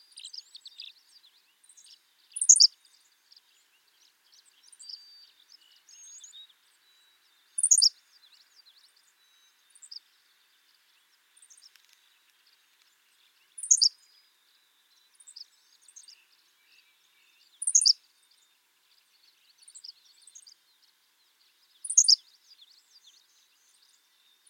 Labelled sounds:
Henslow's Sparrow (Centronyx henslowii)
- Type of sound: song